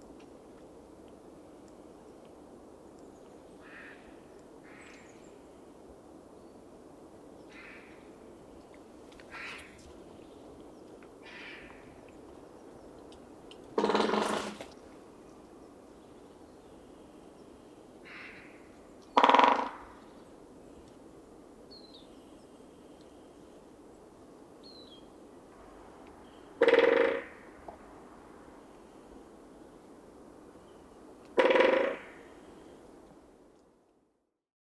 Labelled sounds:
Great Spotted Woodpecker (Dendrocopos major)